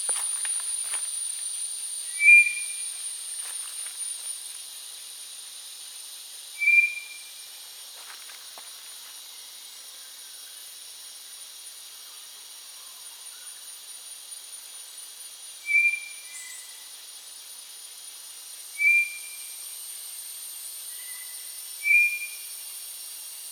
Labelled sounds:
Maroon-breasted Philentoma (Philentoma velata)
- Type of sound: call